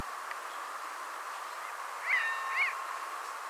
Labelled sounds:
Common Gull (Larus canus)
- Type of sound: flight call
- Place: Maarn, Utrechtse Heuvelrug, Utrecht, Netherlands
- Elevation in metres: 10
- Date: 2018-06-28 00:00
- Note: recorder runs all night to record calls of nocturnal migrants